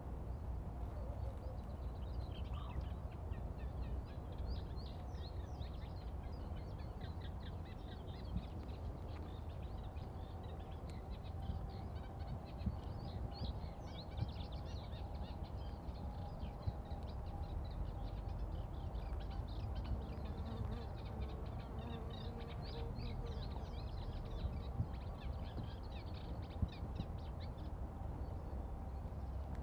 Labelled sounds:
Eurasian Reed Warbler (Acrocephalus scirpaceus)
- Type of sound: song
- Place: Mykolaiv, Mykolaivs'kyi district, Lviv Oblast, Ukraine
- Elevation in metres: 280
- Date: 2023-05-01 11:30